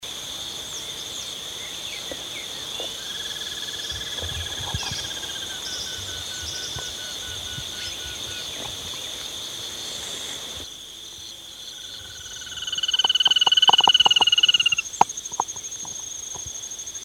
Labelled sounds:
Ocellated Crake (Micropygia schomburgkii)
- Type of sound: song
- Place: Zamora-Chinchipe: SE Zumba: turnoff to Chito on La Chonta - El Chorro road, Ecuador
- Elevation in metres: 1100
- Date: 2004-10-23 12:30